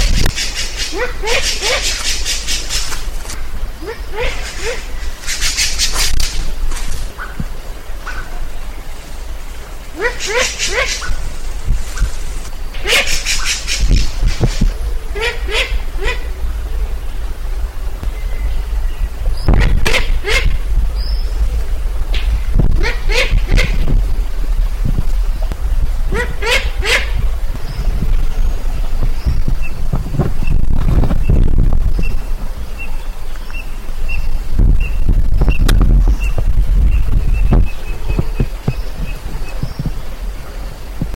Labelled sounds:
Great Horned Owl (Bubo virginianus)